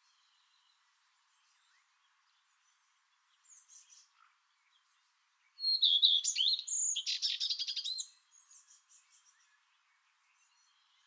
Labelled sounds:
Common Redstart (Phoenicurus phoenicurus)
- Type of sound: song